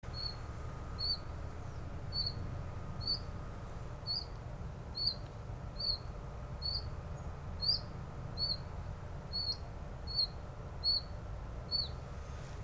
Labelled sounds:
Common Chiffchaff (Phylloscopus collybita)
- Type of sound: call
- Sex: male
- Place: Novocheboksarsk, gorod Novocheboksarsk, Chuvashia, Russian Federation
- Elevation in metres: 50
- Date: 2013-09-15 08:30